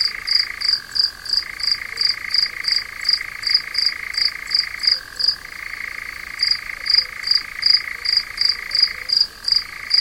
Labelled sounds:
European Nightjar (Caprimulgus europaeus)
- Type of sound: song